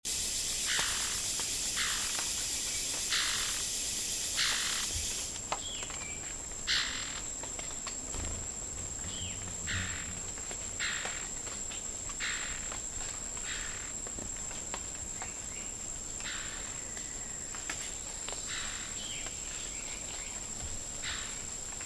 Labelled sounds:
Guianan Warbling Antbird (Hypocnemis cantator)